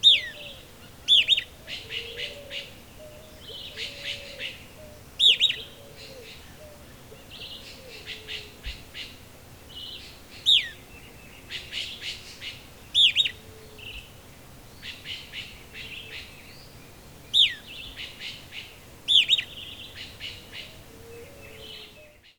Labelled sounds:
Euler's Flycatcher (Lathrotriccus euleri)
- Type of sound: song